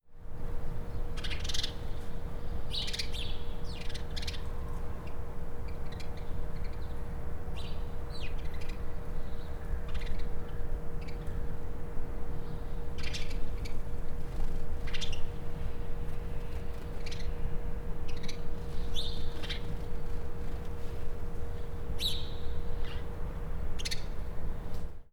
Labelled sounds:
House Sparrow (Passer domesticus)
- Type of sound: call
- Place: Ecublens, Ouest Lausannois District, Vaud, Switzerland
- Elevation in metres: 400
- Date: 2021-12-25 10:00